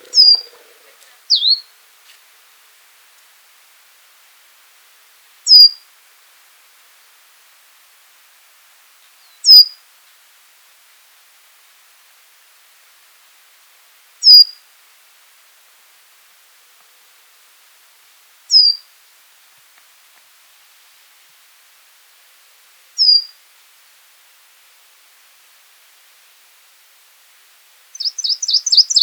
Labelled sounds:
Coal Tit (Periparus ater)
- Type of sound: call, song
- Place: Gmina Łabowa (near Łosie), nowosądecki, Małopolskie, Poland
- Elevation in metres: 800
- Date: 2021-04-02 12:00